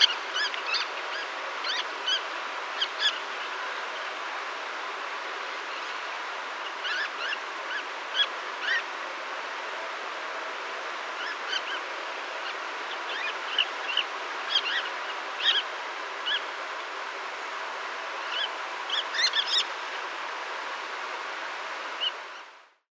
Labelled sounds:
Surfbird (Calidris virgata)
- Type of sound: call